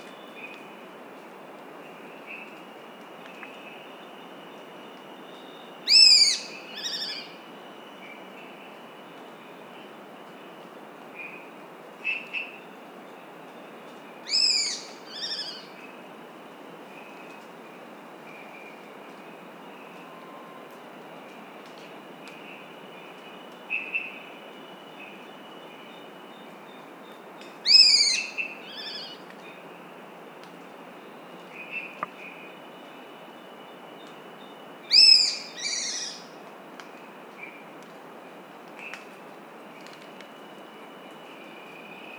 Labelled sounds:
Javan Scops Owl (Otus angelinae)